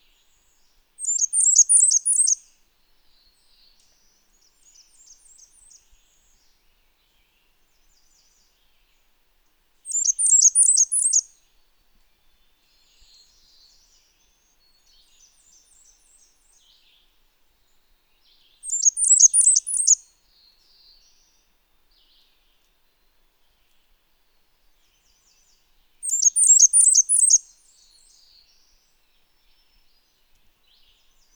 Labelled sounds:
Blackburnian Warbler (Setophaga fusca)
- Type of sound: song